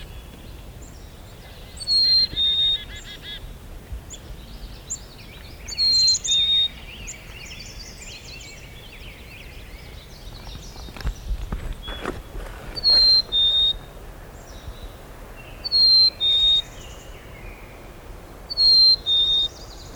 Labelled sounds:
Black-capped Chickadee (Poecile atricapillus)